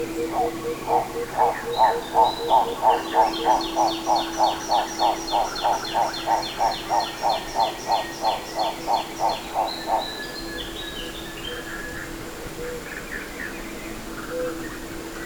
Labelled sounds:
Fischer's Turaco (Tauraco fischeri)
- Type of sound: song
- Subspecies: zanzibaricus
- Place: Unguja Ukuu (western part of Jozani NP_rarely visited_includes birds from just outside the forest), Tanzania
- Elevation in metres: 35
- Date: 2021-01-25 07:37